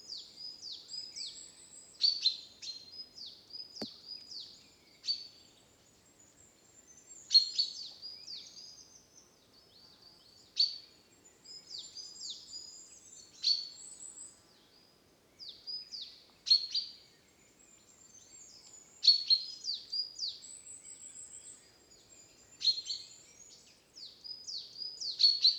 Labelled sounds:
Common Chaffinch (Fringilla coelebs)
- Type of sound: call